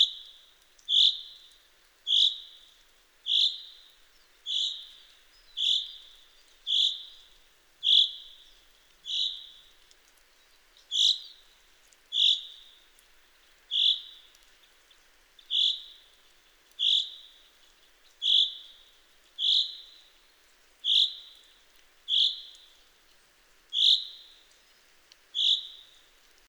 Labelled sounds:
Common Chaffinch (Fringilla coelebs)
- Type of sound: call